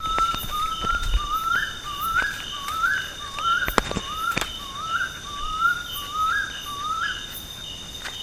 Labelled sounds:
Oriental Bay Owl (Phodilus badius)
- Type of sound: call
- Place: Malaysia Penang Island, Malaysia
- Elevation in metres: 200
- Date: 2009-08-08 20:30